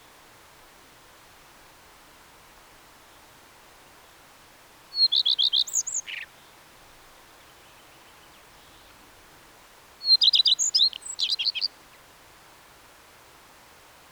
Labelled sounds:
Common Redstart (Phoenicurus phoenicurus)
- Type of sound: song